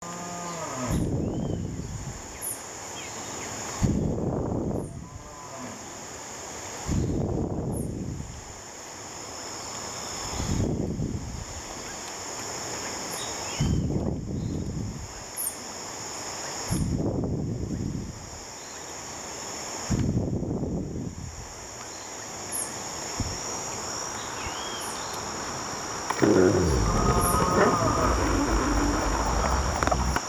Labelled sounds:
Viridian Dacnis (Dacnis viguieri)
- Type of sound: song
- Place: Carepa, Antioquia-Finca la Alborada, Colombia
- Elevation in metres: 500
- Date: 2016-02-28 09:30